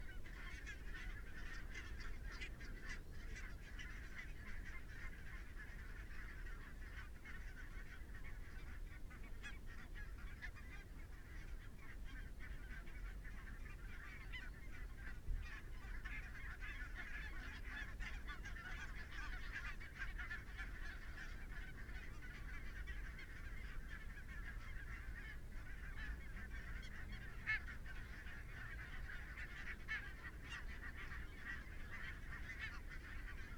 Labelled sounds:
Barnacle Goose (Branta leucopsis)
- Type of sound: call, flight call
- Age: adult
- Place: Ruthwell, Dumfries and Galloway, Scotland, United Kingdom
- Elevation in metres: 10
- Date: 2022-02-02 09:15